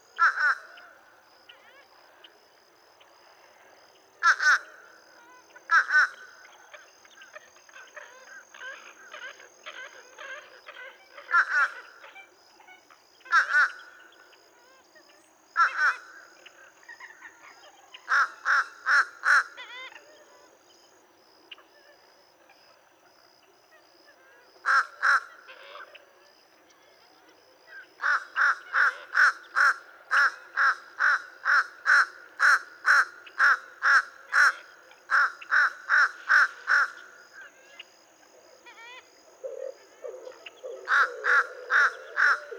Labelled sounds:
Fish Crow (Corvus ossifragus)
- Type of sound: call